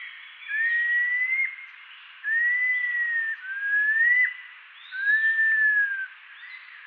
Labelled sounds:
Barred Puffbird (Nystalus radiatus)
- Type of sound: song
- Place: San Francisco, Antioquia (Reserva Río Claro), Colombia
- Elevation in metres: 320
- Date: 2017-01-01 13:00